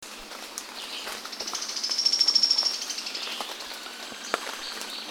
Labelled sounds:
Sharp-billed Treehunter (Heliobletus contaminatus)
- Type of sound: song
- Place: São Miguel Arcanjo, São Paulo, Brazil
- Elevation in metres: 800
- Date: 2015-10-27 07:00
- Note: FCF01557 - Fonoteca Casa da Floresta